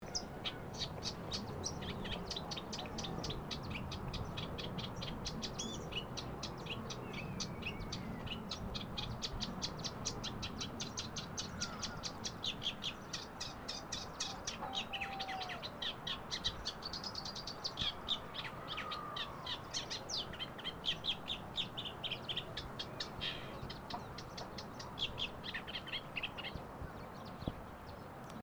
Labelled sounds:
African Reed Warbler (Acrocephalus baeticatus)
- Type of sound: song
- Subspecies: suahelicus
- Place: Maputo, Maputo, Mozambique
- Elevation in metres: 0
- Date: 2018-09-01 08:30